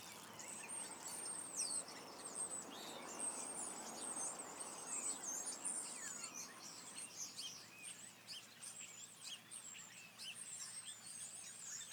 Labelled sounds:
Common Starling (Sturnus vulgaris)
- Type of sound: song
- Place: Greve D’Azette beach, Jersey, United Kingdom
- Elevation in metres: 0
- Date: 2015-09-20 15:06
- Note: Starlings roosting on an on-shore lighthouse beacon. Recorded using the ChirpOMatic iPhone app